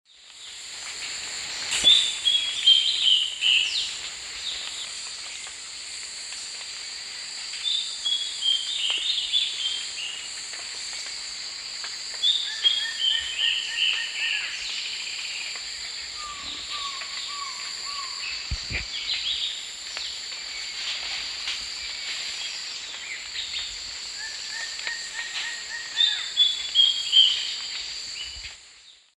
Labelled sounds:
Yellow-browed Antbird (Hypocnemis hypoxantha)
- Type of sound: song
- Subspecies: hypoxantha
- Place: Orellana: Right (s) bank Río Napo opposite 'La Selva Lodge' and 'Sacha Lodge', Ecuador
- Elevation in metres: 235